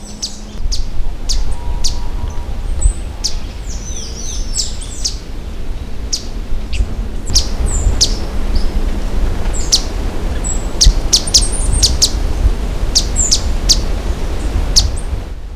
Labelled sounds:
Buff-throated Warbling Finch (Microspingus lateralis)
- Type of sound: call
- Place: Campos do Jordao, Sao Paulo State, Brazil
- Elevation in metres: 1600
- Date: 2006-02-08 09:00
- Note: Bird in a small flock about 5 individuals, call